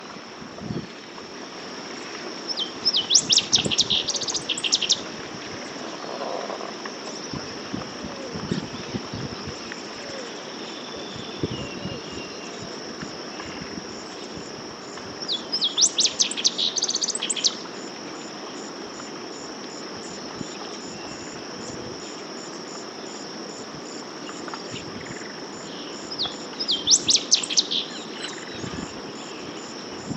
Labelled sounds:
Chestnut-throated Seedeater (Sporophila telasco)
- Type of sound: song
- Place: Majagual, Esmeraldas, Ecuador
- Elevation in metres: 0
- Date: 2013-06-04 07:00
- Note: Male singing about 7 m away from mic. In grassy and high herbal vegetation with scattered bushes. The bird was sitting in some dry sticks and preened while singing